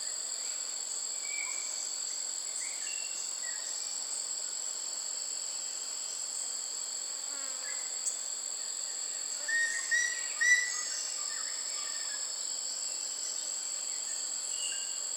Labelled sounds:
Changeable Hawk-Eagle (Nisaetus cirrhatus)
- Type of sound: call